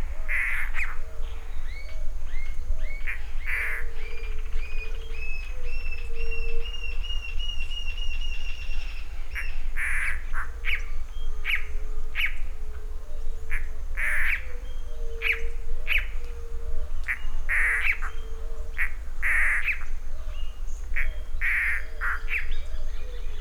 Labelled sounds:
Mato Grosso Antbird (Cercomacra melanaria)
- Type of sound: song